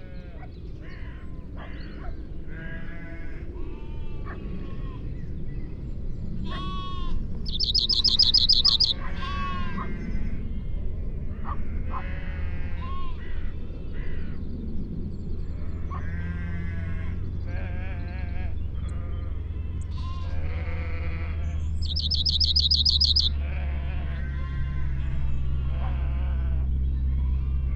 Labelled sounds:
Cirl Bunting (Emberiza cirlus)
- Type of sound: song